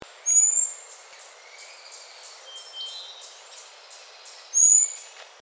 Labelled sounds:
Wrenthrush (Zeledonia coronata)
- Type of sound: call
- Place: Sendero Los Quetzales, Chiriqui Province, Panama
- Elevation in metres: 2350
- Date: 2009-03-21 18:00